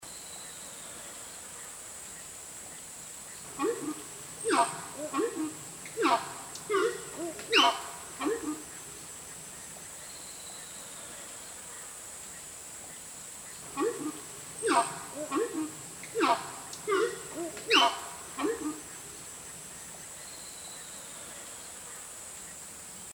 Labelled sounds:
Horned Screamer (Anhima cornuta)
- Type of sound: call
- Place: Caño Lagunilla - Morelia, Caquetá, Colombia
- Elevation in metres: 240
- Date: 2021-01-11 13:00
- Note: zona de pastizales